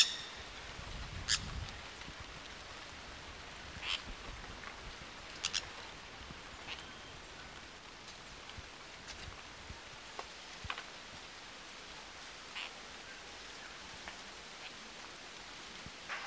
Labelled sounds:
Sulphur-breasted Parakeet (Aratinga maculata)
- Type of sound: alarm call